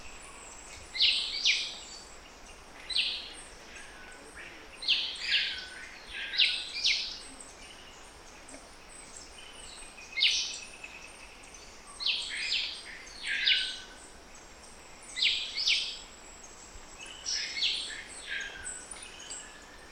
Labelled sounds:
Yellow-green Grosbeak (Caryothraustes canadensis)
- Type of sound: song
- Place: Caracaraí, Roraima, Brazil
- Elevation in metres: 100
- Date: 2016-01-22 08:00